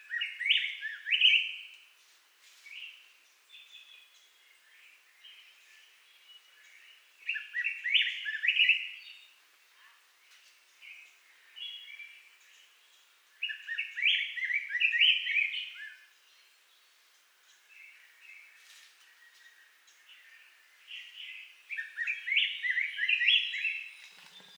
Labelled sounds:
Yellow Grosbeak (Pheucticus chrysopeplus)
- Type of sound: song